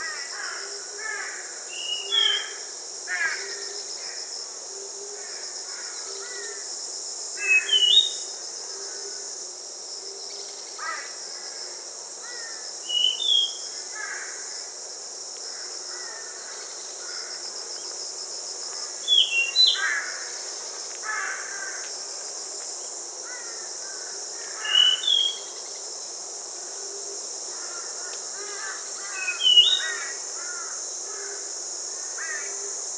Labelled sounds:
Ryukyu Flycatcher (Ficedula owstoni)
- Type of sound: song